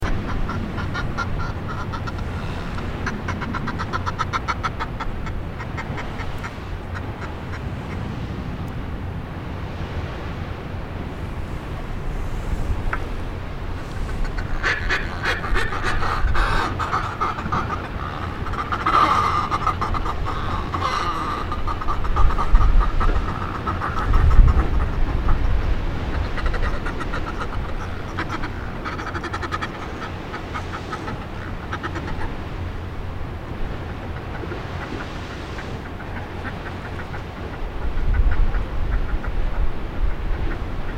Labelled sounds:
Northern Fulmar (Fulmarus glacialis)
- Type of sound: call
- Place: Newhaven Cliffs, East Sussex, United Kingdom
- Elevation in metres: 25
- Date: 2012-02-05 11:00